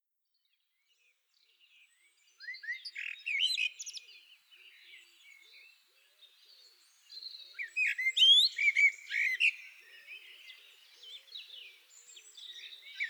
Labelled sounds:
Common Blackbird (Turdus merula)
- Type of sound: song
- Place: Essen-Werden, Ruhrgebiet, Nordrhein-Westfalen, Germany
- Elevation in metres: 90
- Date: 2018-03-10 06:24